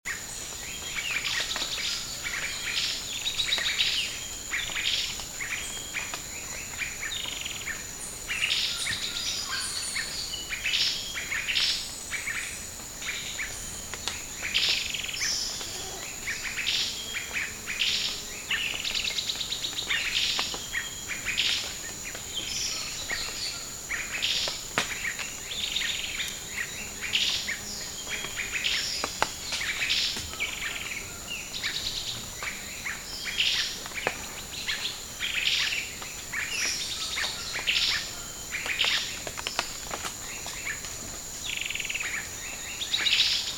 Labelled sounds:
Cinereous Antshrike (Thamnomanes caesius)
- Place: PNN Chiribiquete, cunaré- Amú, Colombia
- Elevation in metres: 350
- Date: 2001-01-02